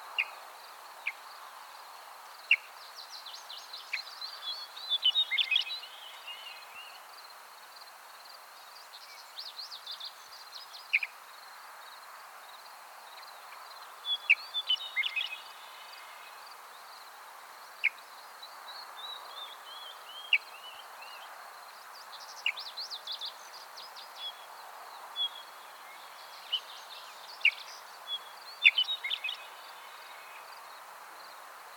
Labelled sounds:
Western Meadowlark (Sturnella neglecta)